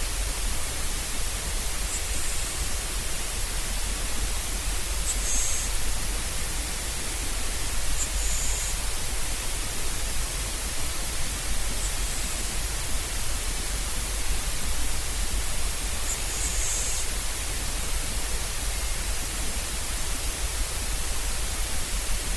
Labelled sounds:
LeConte's Sparrow (Ammospiza leconteii)
- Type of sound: song